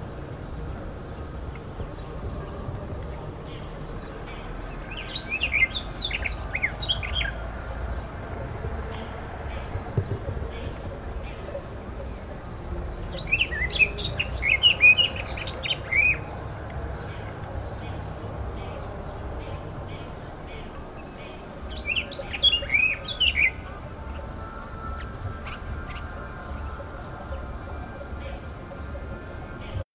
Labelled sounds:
Barred Warbler (Curruca nisoria)
- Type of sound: song